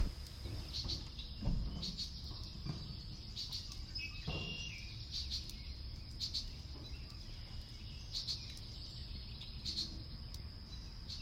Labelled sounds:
Red-winged Blackbird (Agelaius phoeniceus)
- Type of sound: song
- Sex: male
- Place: Crosby Township (near Harrison), Hamilton County, Ohio, United States
- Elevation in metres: 180
- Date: 2019-06-18 07:53
- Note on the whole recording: No modification of the recording. Taken at a Field Station located by a street. The calls of a juvenile male Red-winged Blackbird dominates the recording. The song of the male Red-winged Blackbird can be heard in the background. The habitat of RWBL at the field station consists of a wet grassland